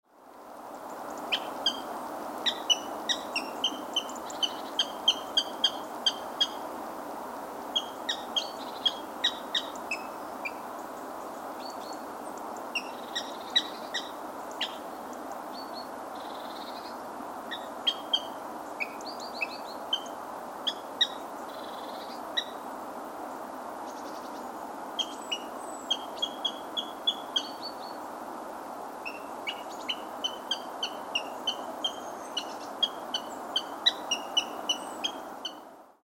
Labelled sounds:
Water Rail (Rallus aquaticus)
- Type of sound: call
- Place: Zalné, Zwolle, Overijssel, Netherlands
- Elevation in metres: 0
- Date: 2013-11-17 09:40